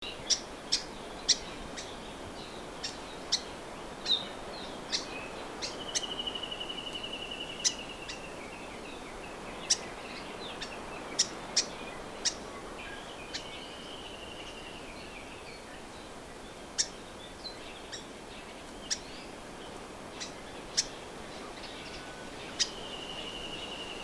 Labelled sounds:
Maui Alauahio (Paroreomyza montana)
- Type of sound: call
- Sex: male
- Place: Waikamoi Reserve, Haleakala, Maui Island, Hawaii, United States
- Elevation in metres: 1850
- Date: 2010-06-21